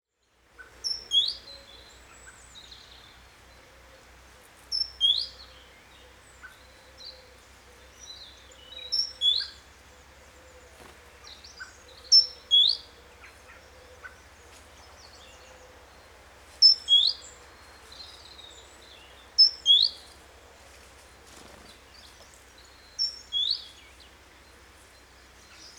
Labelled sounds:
Great Tit (Parus major)
- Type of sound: call, song
- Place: L'âne qui vole (near Cordes-sur-Ciel), Tarn, Occitanie, France
- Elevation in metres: 180
- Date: 2023-03-05 10:55